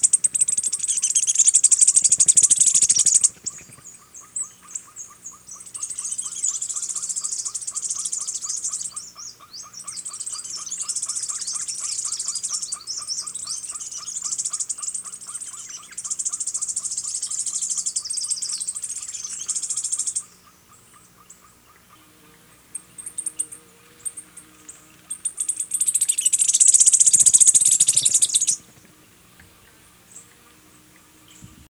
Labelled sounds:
Citrine Warbler (Myiothlypis luteoviridis)
- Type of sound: duet